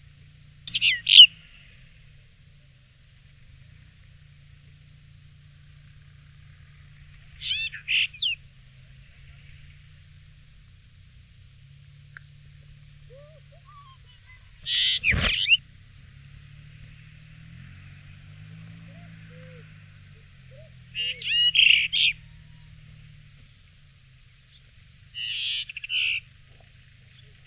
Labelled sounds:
Brahminy Starling (Sturnia pagodarum)
- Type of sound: song
- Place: Bhuj, Kutch, Gujarat, India
- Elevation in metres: 110
- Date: 2016-01-20 16:30